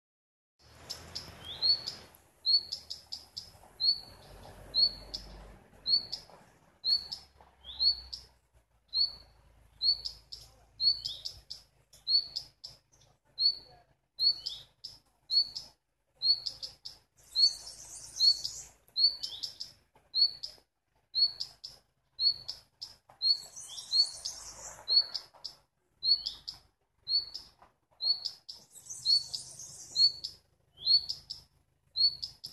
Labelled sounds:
Common Redstart (Phoenicurus phoenicurus)
- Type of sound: begging call, call
- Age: juvenile
- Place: Vallès Oriental, Barcelona, Cataluña, Spain
- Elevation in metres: 1100
- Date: 2017-07-07 12:30